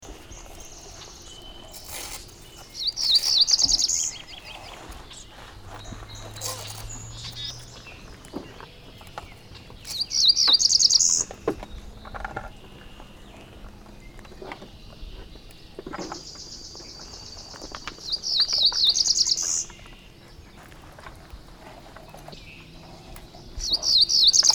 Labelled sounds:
Cerulean Warbler (Setophaga cerulea)
- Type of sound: song
- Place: Montezuma NWR, New York, United States
- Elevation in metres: 120
- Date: 2018-06-15 07:00